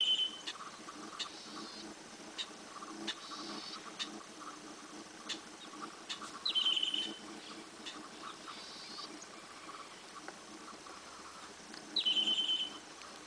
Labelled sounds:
Scarlet-headed Blackbird (Amblyramphus holosericeus)
- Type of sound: call, song
- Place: Barro Vermelho, Rio Grande, Rio Grande do Sul, Brazil
- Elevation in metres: 8
- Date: 2009-05-16